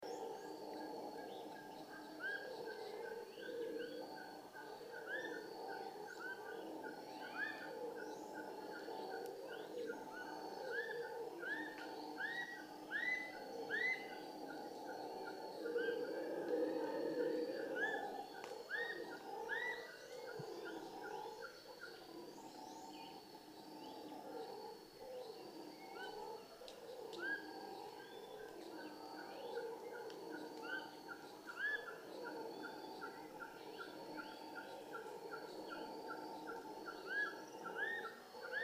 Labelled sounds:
Ferruginous Pygmy Owl (Glaucidium brasilianum)
- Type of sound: song
- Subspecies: ucayalae
- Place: Barba Azul Nature Reserve, Beni, Bolivia
- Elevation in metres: 150
- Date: 2021-11-18 05:55